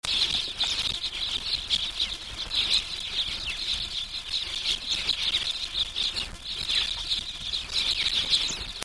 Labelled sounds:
Red-headed Finch (Amadina erythrocephala)
- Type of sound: Call
- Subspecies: erythrocephala
- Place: Okaukuejo, Namibia
- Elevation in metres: 1100
- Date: 2009-11-16 9:18